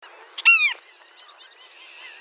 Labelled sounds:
Willet (Tringa semipalmata)
- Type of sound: alarm call
- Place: Bethany Beach, DE, United States
- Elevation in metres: 0
- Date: 2011-01-05